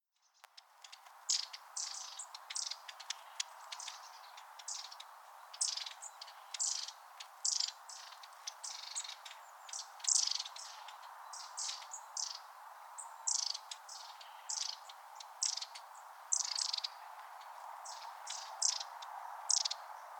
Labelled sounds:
Long-tailed Tit (Aegithalos caudatus)
- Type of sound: call, flight call
- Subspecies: caudatus
- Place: Sandemar, Sweden
- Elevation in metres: 10
- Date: 2021-01-24 09:30
- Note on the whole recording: Large group of 22 birds feeding in Oak